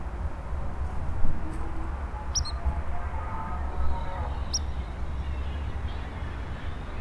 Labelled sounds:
Spotted Sandpiper (Actitis macularius)
- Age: adult
- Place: Ecoparque Sabana, Colombia
- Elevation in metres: 2600
- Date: 2020-12-17 16:00